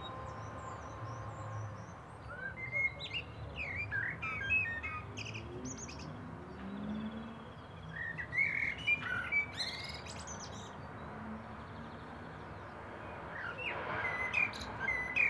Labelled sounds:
Common Blackbird (Turdus merula)
- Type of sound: song